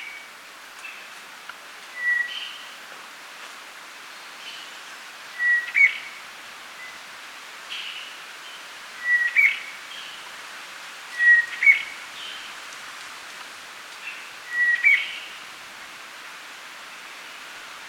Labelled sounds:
Dark Batis (Batis crypta)
- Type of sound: call